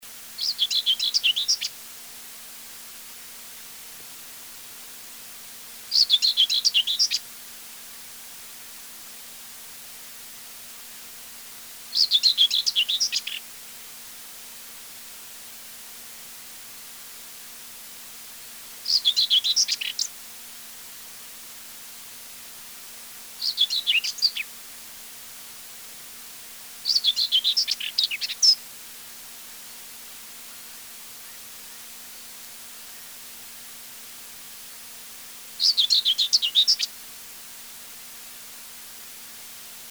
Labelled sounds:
Common Whitethroat (Curruca communis)
- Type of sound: song
- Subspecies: communis
- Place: Hallands Väderö, Sweden
- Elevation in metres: 5
- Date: 2016-05-19 18:25